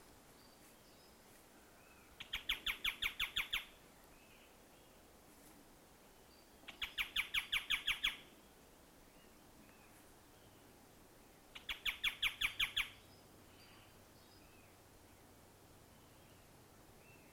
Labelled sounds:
Ochre-flanked Tapaculo (Eugralla paradoxa)
- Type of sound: song
- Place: Parque Nacional Nahuelbuta, Region IX, Chile
- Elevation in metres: 1175
- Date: 2011-11-14 7:26